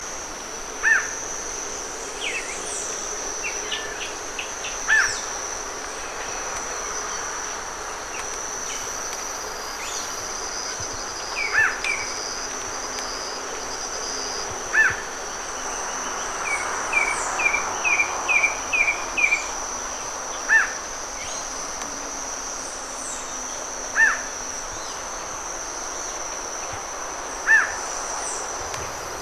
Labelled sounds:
Lined Antshrike (Thamnophilus tenuepunctatus)
- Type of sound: call
- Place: Archidona area, Napo, Ecuador
- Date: 2006-02-19 14:00
- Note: ID certainty 100%. (Archiv. tape 193 side B track 17 seq. A)